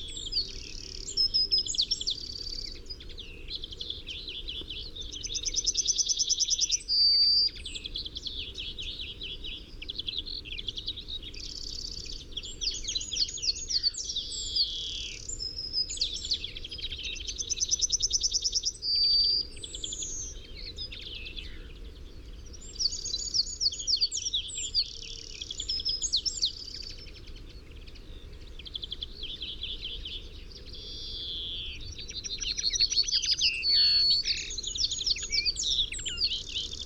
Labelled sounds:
Yellowhammer (Emberiza citrinella)
- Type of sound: song